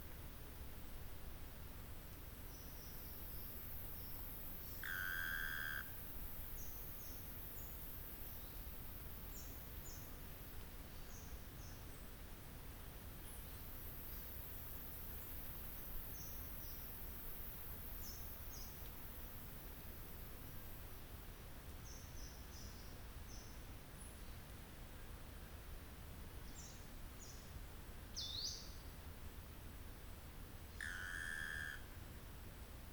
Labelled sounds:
Southern Bentbill (Oncostoma olivaceum)
- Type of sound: song